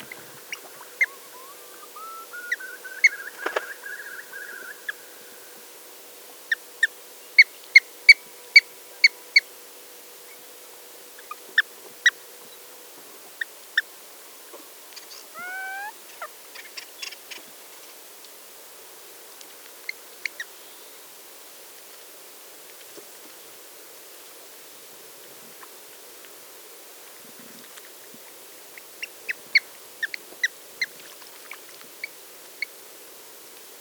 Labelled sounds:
Eurasian Oystercatcher (Haematopus ostralegus)
- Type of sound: call
- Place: Ringvalkjosen, Brensholmen, Tromsø, Troms Og Finnmark, Norway
- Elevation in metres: 0
- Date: 2021-05-01 07:00